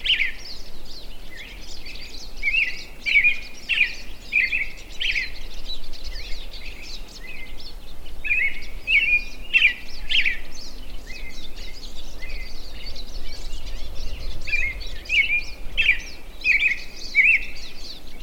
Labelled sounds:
American Robin (Turdus migratorius)
- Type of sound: song